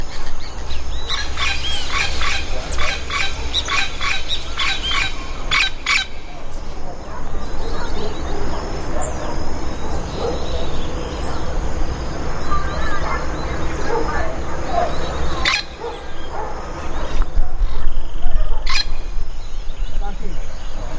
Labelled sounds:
Orange-winged Amazon (Amazona amazonica)
- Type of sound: call
- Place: Botanic Gardens, Georgetown, Guyana
- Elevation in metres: 0
- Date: 2010-03-13 06:20